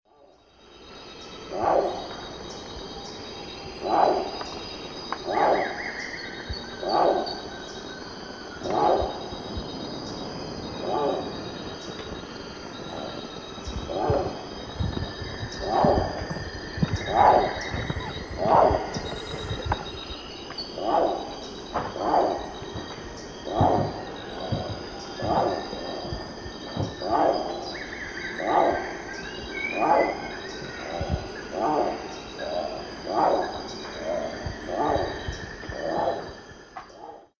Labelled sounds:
Spix's Guan (Penelope jacquacu)
- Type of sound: calls
- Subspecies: jacquacu
- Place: Orellana: 'Tiputini Biodiversity Station', Ecuador
- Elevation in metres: 235